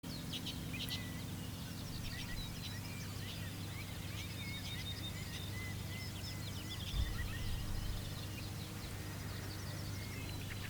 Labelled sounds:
Arctic Redpoll (Acanthis hornemanni)
- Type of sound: flight call
- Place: Zapolyarnyy rayon, Nenetskiy, Russian Federation
- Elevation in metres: 0
- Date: 2017-06-22 23:30